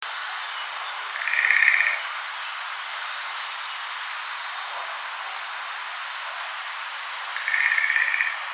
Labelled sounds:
American Crow (Corvus brachyrhynchos)
- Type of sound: call
- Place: 2310 North Wygant Street, North Portland, Multnomah County, Oregon, United States
- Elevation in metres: 60
- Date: 2020-02-26 13:25